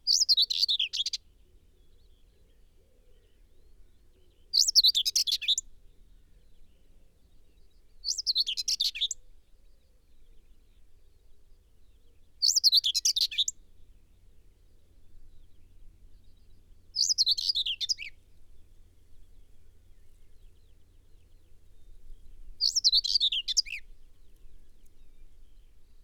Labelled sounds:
Common Whitethroat (Curruca communis)
- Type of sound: song